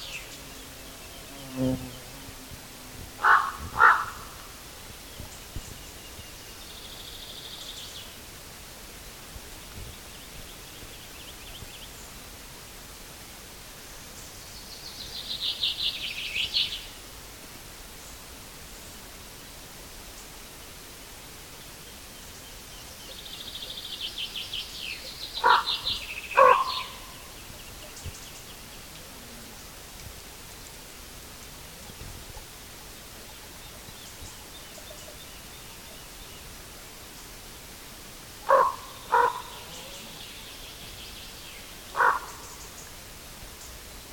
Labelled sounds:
Northern Raven (Corvus corax)
- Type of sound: call